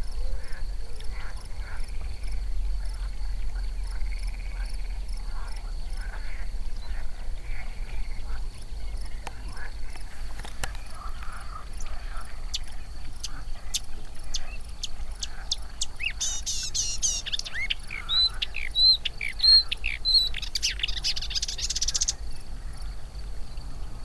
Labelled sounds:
Marsh Warbler (Acrocephalus palustris)